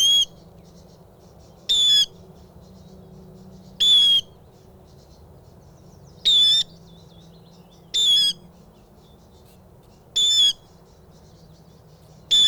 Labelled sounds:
Water Rail (Rallus aquaticus)